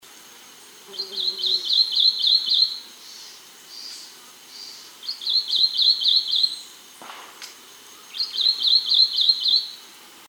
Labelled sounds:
Rufous-crowned Greenlet (Hylophilus poicilotis)
- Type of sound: song
- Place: Parque Estadual Intervales. Barra Grande, Brazil
- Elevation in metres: 900
- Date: 2002-08-12 14:42
- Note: Track with secondary forest on both sides